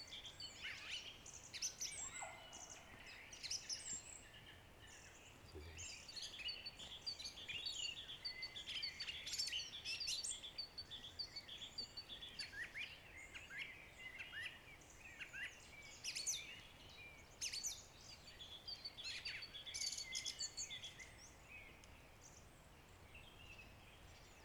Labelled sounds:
Song Thrush (Turdus philomelos)
- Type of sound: song